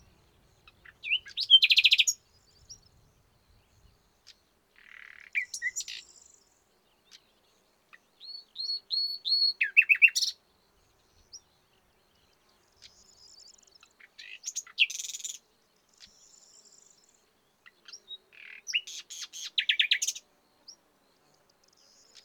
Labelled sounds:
Common Nightingale (Luscinia megarhynchos)